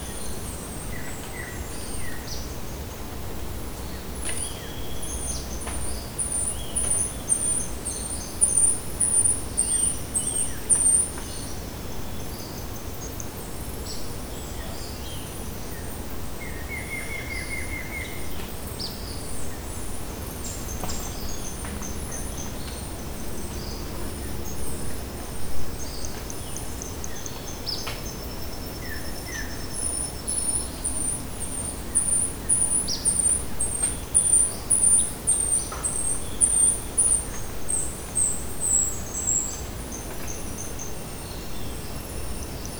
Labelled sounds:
Olive-striped Flycatcher (Mionectes olivaceus)
- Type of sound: song